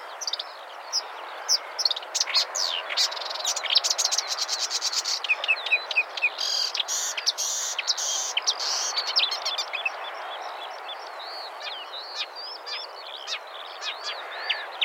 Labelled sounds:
Marsh Warbler (Acrocephalus palustris)
- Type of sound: song